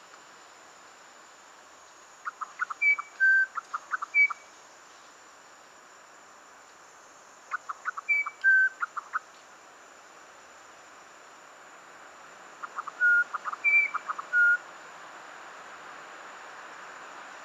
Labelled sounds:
Song Wren (Cyphorhinus phaeocephalus)
- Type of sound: song